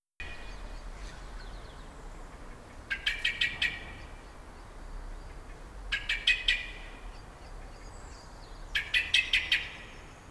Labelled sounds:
Common Blackbird (Turdus merula)
- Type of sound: alarm call
- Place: Santa Maria, Mato Santo Espírito(near Tavira), Tavira, Faro, Portugal
- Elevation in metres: 30
- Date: 2018-12-11 17:36